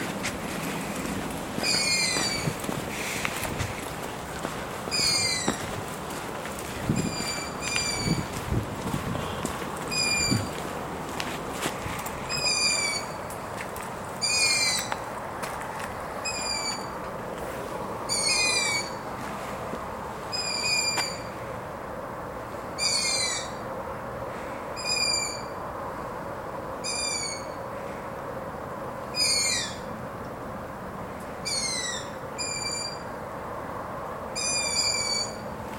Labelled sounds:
Long-eared Owl (Asio otus)
- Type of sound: begging call, call
- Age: juvenile
- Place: Zakrzówek, Kraków, małopolskie, Poland
- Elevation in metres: 20
- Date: 2015-05-15 20:00
- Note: abut 3-4 pull